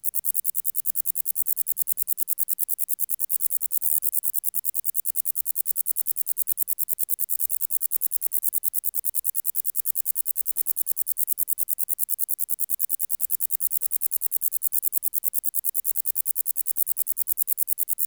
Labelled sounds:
Croatian Meadow Bush-cricket (Bicolorana kraussi)
- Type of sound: calling song